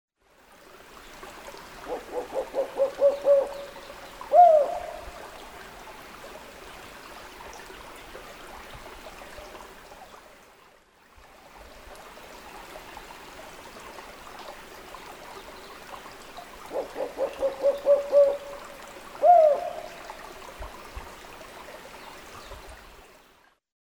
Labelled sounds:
Rufous-banded Owl (Strix albitarsis)
- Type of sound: song
- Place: Napo: 'Cabañas San Isidro', 1-2 km SW Cosanga, Ecuador
- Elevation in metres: 2050